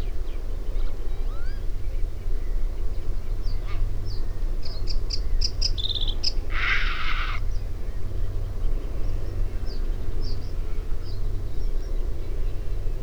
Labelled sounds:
Little Egret (Egretta garzetta)
- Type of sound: call, flight call
- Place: Tacumshin Lake (East End), County Wexford, Ireland
- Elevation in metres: 0
- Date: 2023-05-27 23:00